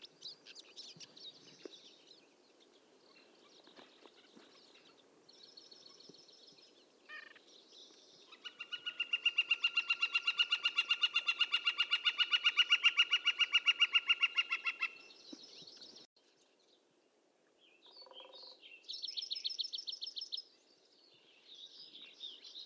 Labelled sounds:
Northern Flicker (Colaptes auratus)